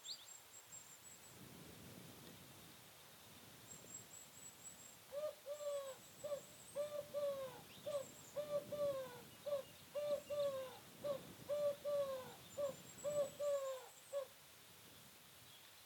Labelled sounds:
Common Firecrest (Regulus ignicapilla)